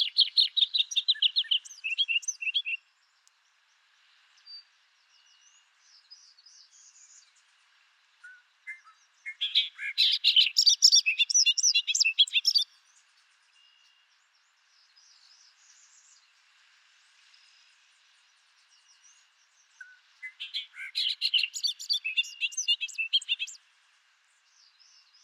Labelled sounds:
Bobolink (Dolichonyx oryzivorus)
- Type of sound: song